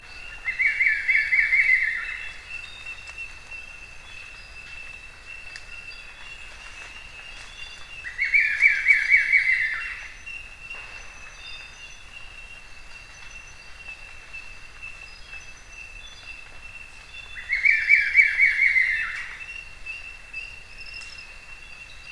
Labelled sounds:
Amazonian Barred Woodcreeper (Dendrocolaptes certhia)
- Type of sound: song
- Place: Rio Cristalino Jungle Lodge, Mato Grosso, Brazil
- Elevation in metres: 200
- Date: 2005-07-24 05:40
- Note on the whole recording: ID certainty 95%. (Archiv. tape 374 side A track 17 seq. B)